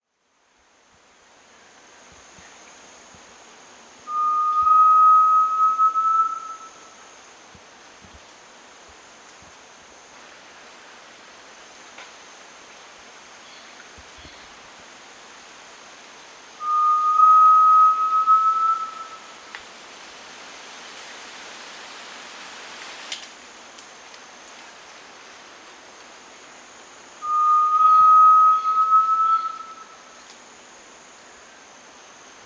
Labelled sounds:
Grey-legged Tinamou (Crypturellus duidae)
- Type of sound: song
- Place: Sistemas de Trilhas do PPBio, Parque Nacional do Viruá, Caracaraí, Roraima, Brazil
- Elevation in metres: 80
- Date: 2018-03-15 17:00